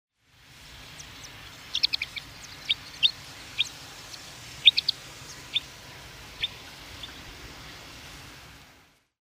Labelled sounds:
Thick-billed Longspur (Rhynchophanes mccownii)
- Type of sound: flight call
- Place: Crown Point, Mission Bay, San Diego, California, United States
- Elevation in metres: 0
- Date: 2018-11-07 13:06
- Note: rattles and "pinks"